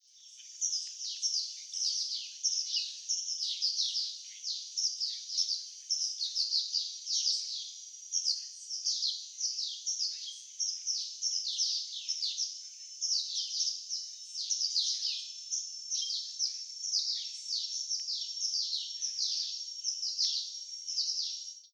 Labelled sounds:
Scaly-crowned Babbler (Malacopteron cinereum)
- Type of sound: call
- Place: nr. Lesan Protection Forest, Kabupaten Berau, Kalimantan Timur, Indonesia
- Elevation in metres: 90
- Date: 2019-06-27 06:30